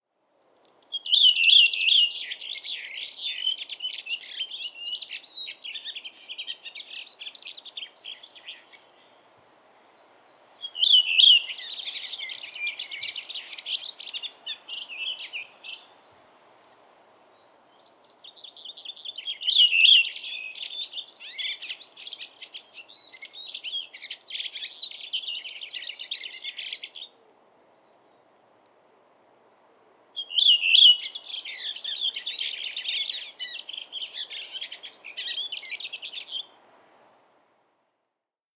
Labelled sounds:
Redwing (Turdus iliacus)
- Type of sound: song
- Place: Sönnerstgrundet, Umeå, Västerbottens län, Sweden
- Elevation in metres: 0
- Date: 2021-04-21 14:30